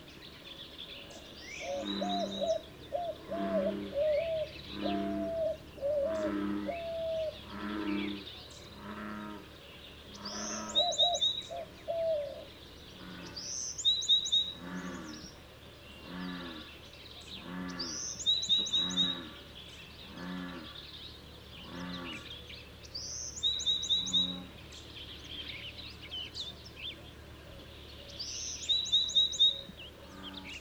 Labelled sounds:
White-winged Dove (Zenaida asiatica)
- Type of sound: song